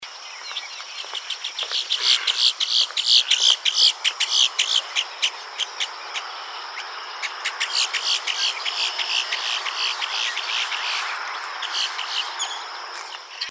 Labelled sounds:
Boat-tailed Grackle (Quiscalus major)
- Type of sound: song
- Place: Pintail Loop, Cameron Prairie NWR, Cameron Parish, LA, United States
- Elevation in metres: 0
- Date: 2016-04-19 09:00
- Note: Natural song from a male as he flew over vegetation in freshwater marsh